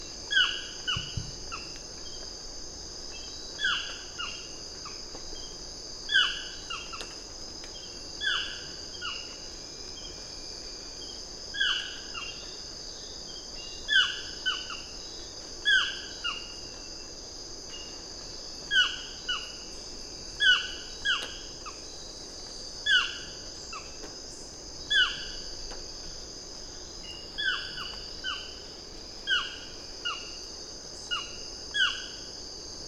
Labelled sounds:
Yellow-throated Toucan (Ramphastos ambiguus)
- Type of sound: song
- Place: Un Poco del Choco, Pichincha, Ecuador
- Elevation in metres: 1700
- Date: 2019-08-21 17:00